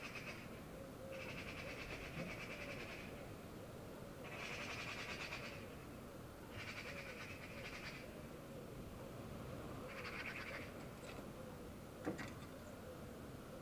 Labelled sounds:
Eurasian Magpie (Pica pica)
- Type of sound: call